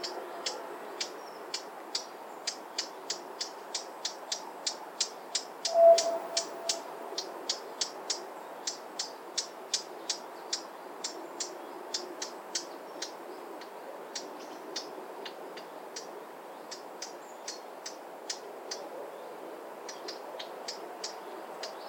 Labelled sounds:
Eurasian Blackcap (Sylvia atricapilla)